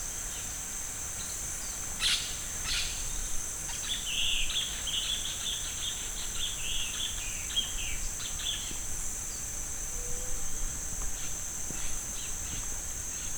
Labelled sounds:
Yellow-bellied Elaenia (Elaenia flavogaster)
- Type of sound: song